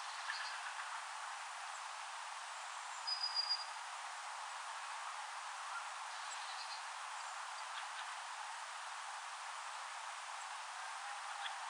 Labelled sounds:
Eurasian Blue Tit (Cyanistes caeruleus)
- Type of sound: call